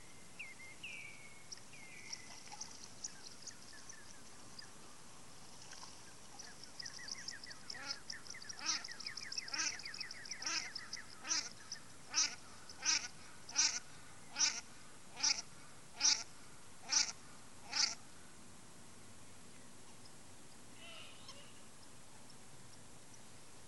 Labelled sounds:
Common Shelduck (Tadorna tadorna)
- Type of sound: nocturnal flight call
- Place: Saleen Creek, County Cork, Ireland
- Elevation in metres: 0
- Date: 2022-04-03 22:00